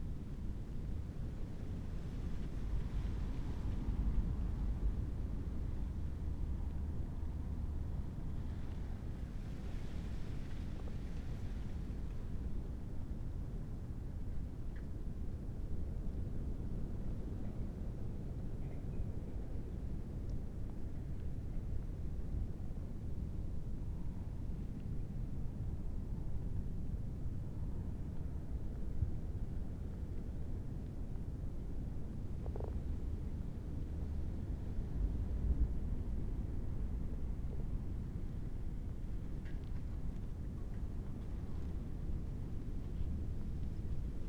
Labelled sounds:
Common Frog (Rana temporaria)
- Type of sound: advertisement call